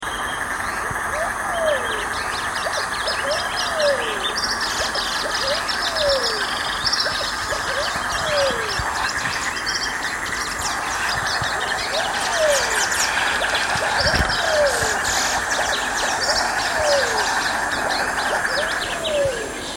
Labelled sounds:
Pale-vented Pigeon (Patagioenas cayennensis)
- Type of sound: call
- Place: Old Gamboa Road, Panama Province, Panama
- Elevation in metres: 100
- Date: 2007-05-30 9:30